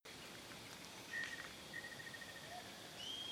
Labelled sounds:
Small-billed Tinamou (Crypturellus parvirostris)
- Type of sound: call
- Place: Caturaí-Goiás Rio dos peixes, Brazil
- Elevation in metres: 700
- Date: 2023-05-25 6:38